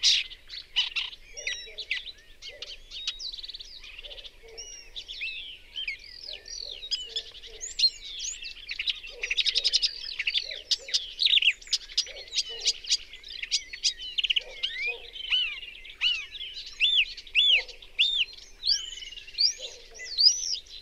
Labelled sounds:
Marsh Warbler (Acrocephalus palustris)
- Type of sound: song